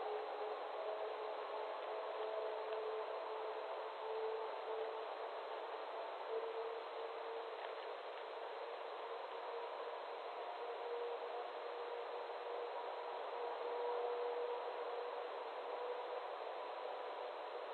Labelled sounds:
Tawny Owl (Strix aluco)
- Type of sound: song